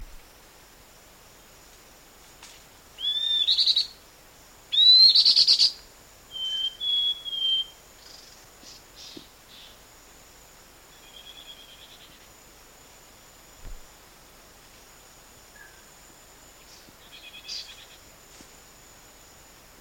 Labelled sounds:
Spot-necked Babbler (Stachyris strialata)
- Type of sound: call
- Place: Ho Ke Go, Vietnam
- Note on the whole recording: Previously published on AVoCet as AV5632. Certainty: 100%. ID determined by: not specifically indicated; recordist normally sees birds recorded and indicates if any question; matches XC cuts. GPS: for Ke Go, Threatened Birds of Asia. Habitat: in dense bamboo. series of different calls Recorded June 14-19, 1994